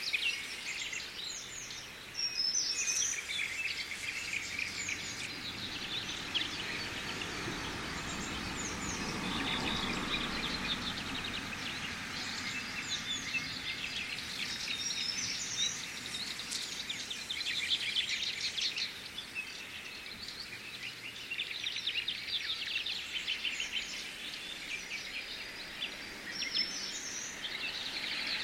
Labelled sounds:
Sardinian Warbler (Curruca melanocephala)
- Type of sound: song